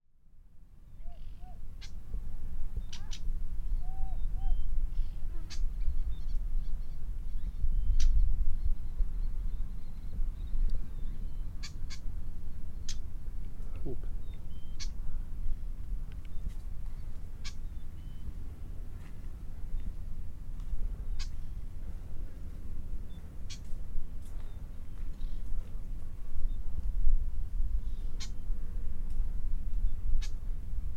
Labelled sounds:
Eurasian Reed Warbler (Acrocephalus scirpaceus)
- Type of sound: call
- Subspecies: avicenniae
- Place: Jazan-shoreline south of Heritage Village, Saudi Arabia
- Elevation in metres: 0
- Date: 2022-08-20 09:30